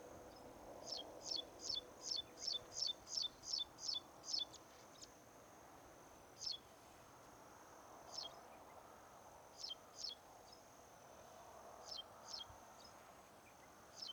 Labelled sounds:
Graceful Prinia (Prinia gracilis)
- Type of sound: alarm call, call, song
- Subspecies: hufufae
- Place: Juatha, Al-Ahsa, Eastern Province, Saudi Arabia
- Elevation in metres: 120
- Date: 2021-11-26 08:30